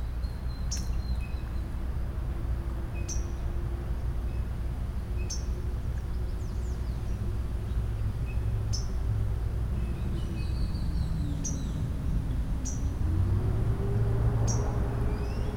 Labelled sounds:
Northern Waterthrush (Parkesia noveboracensis)
- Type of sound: song